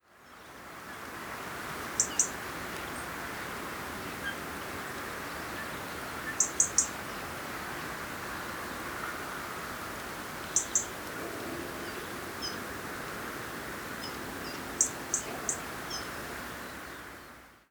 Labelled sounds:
European Robin (Erithacus rubecula)
- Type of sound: call
- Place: Cabanas de Tavira (near Tavira), Tavira, Faro, Portugal
- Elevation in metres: 0
- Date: 2020-01-15 17:09